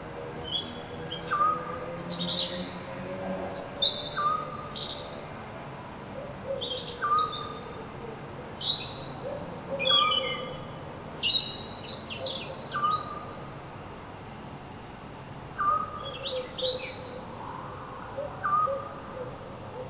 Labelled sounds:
Eurasian Scops Owl (Otus scops)
- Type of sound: song